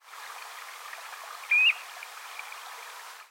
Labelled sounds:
Common Ringed Plover (Charadrius hiaticula)
- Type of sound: call
- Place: Arrondissement de Narbonne (near Gruissan), Aude, Occitanie, France
- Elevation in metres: 0
- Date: 2021-08-02 05:00